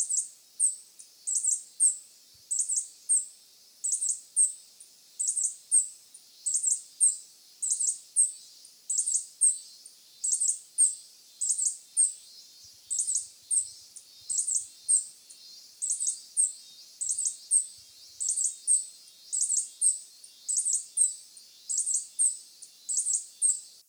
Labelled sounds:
Great-billed Hermit (Phaethornis malaris)
- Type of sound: song